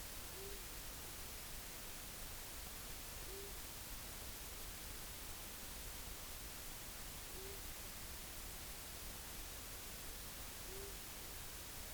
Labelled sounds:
Long-eared Owl (Asio otus)
- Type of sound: song